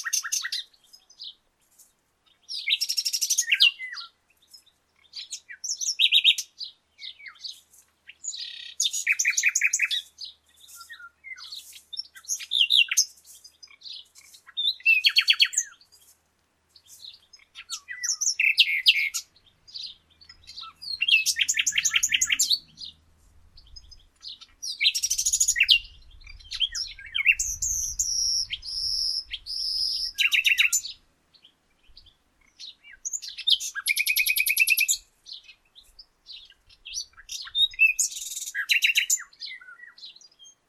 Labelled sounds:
Common Nightingale (Luscinia megarhynchos)
- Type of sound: song